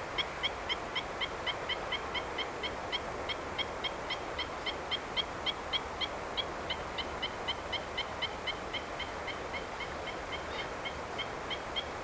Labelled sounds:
Black-winged Stilt (Himantopus himantopus)
- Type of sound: nocturnal flight call